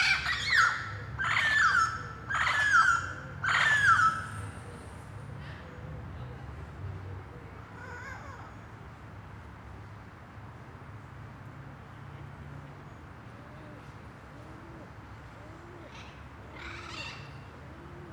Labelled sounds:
Yellow-headed Amazon (Amazona oratrix)
- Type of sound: call